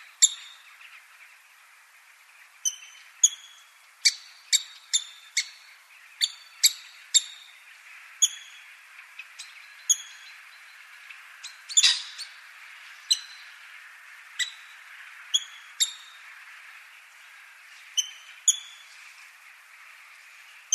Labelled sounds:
Water Rail (Rallus aquaticus)
- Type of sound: call